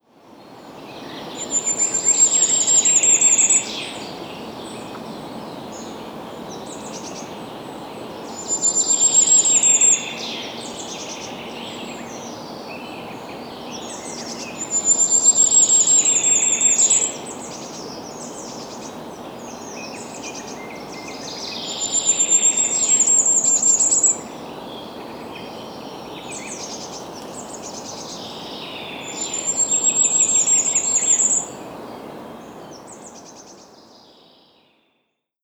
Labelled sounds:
Common Firecrest (Regulus ignicapilla)
- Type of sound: song
- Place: Ramsinniemi, Helsinki, Uusimaa, Finland
- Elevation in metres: 10
- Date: 2023-06-06 06:54